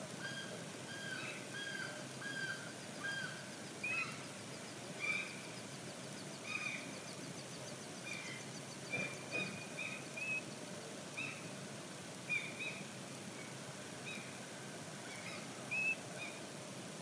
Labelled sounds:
European Golden Plover (Pluvialis apricaria)
- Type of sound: nocturnal flight call
- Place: Home, Highland Council, Scotland, United Kingdom
- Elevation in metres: 70
- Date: 2020-04-26 00:00